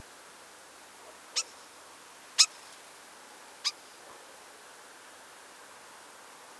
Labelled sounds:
Common Starling (Sturnus vulgaris)
- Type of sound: nocturnal flight call
- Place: Solsonès (near Solsona), Lleida, Catalunya, Spain
- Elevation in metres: 700
- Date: 2020-10-19 23:30